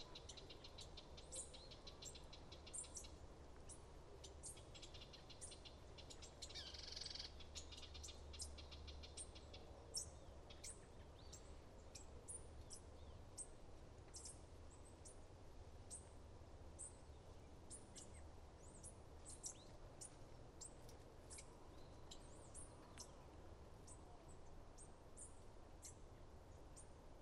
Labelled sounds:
Scarlet-bellied Mountain Tanager (Anisognathus igniventris)